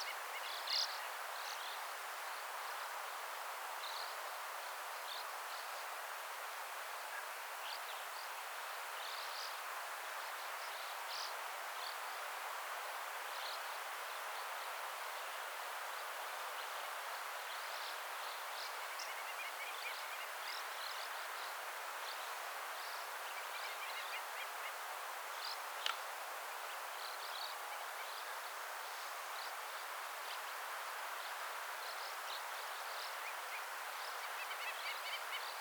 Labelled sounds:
Chilean Swallow (Tachycineta leucopyga)
- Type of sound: call